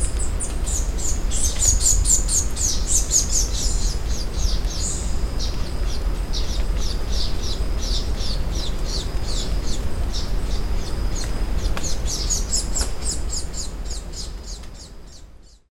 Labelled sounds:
Orange-crowned Fairywren (Clytomyias insignis)
- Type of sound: call